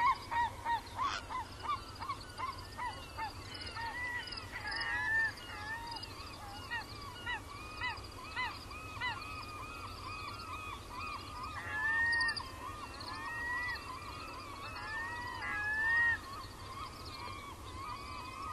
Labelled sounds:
Glaucous-winged Gull (Larus glaucescens)
- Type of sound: call